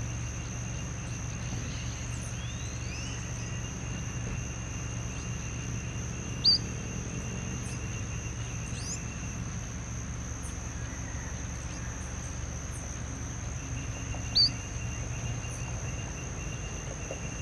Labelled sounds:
Tropical Pewee (Contopus cinereus)
- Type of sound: call